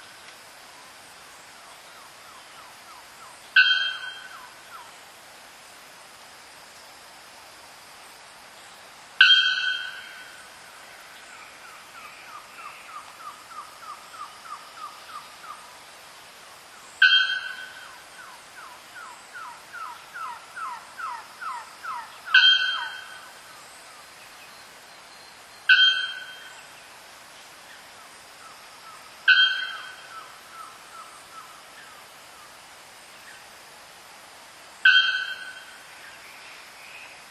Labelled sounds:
Bare-throated Bellbird (Procnias nudicollis)
- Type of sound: song